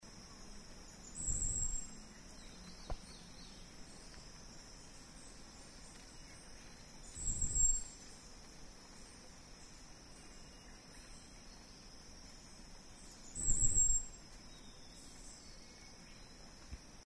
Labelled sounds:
Sulawesi Bush Warbler (Locustella castanea)
- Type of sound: song
- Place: Gunung Ambang, Sulawesi, Indonesia
- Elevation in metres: 1300
- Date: 2011-08-17 10:15
- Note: Birds on Gunung Ambang are presently of the nominate subspecies but vocal and other analysis are required to verify this